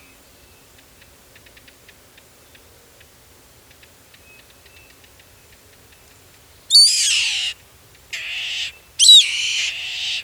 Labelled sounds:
Yellow-headed Caracara (Milvago chimachima)